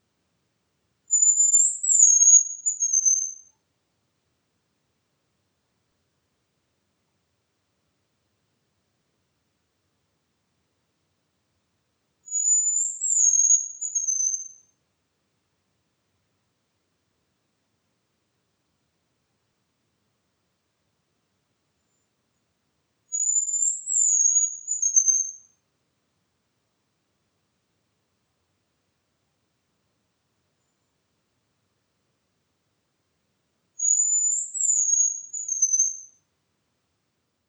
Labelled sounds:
Hazel Grouse (Tetrastes bonasia)
- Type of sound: song
- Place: Sönnerstgrundet, Umeå, Västerbottens län, Sweden
- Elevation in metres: 0
- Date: 2022-09-05 04:00